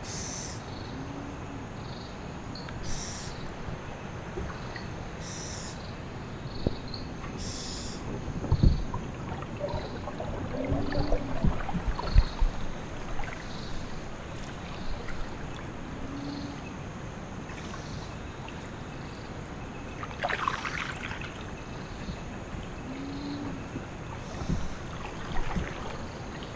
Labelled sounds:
Rufous Fishing Owl (Scotopelia ussheri)
- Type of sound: song